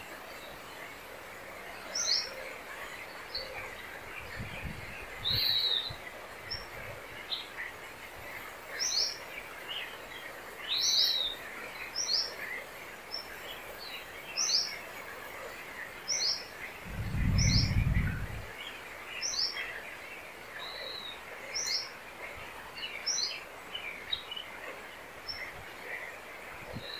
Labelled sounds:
Cordilleran Flycatcher (Empidonax occidentalis)
- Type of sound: song
- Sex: male
- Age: adult
- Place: Pomeroy City Park (near Pomeroy), Garfield County, Washington, United States
- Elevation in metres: 550
- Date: 2022-06-02 14:29
- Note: Recorded as .MOV file using iPhone 6 from distance of 30 meters. Audacity used for amplification and noise reduction. Intervals between vocalizations not altered. Bird was singing in shade trees and riparian trees and brush along the edge of the park. Short call vocalization "chrt" of a 2nd individual can be heard at 0:06